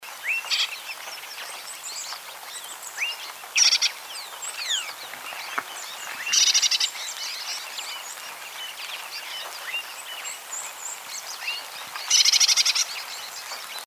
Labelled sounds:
Golden Pipit (Tmetothylacus tenellus)
- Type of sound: call
- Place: Samburu National Reserve, Samburu County, Kenya
- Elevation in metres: 950
- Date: 2018-11-18 06:45